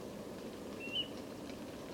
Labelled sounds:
Common Ringed Plover (Charadrius hiaticula)
- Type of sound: call, flight call, nocturnal flight call
- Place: Great Britain (near Scopwick), Lincolnshire, England, United Kingdom
- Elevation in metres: 20
- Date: 2020-09-29 04:19
- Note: Recorder runs all night in rural Lincolnshire. No modification to recording, but 300Hz low-cut filter set on recorder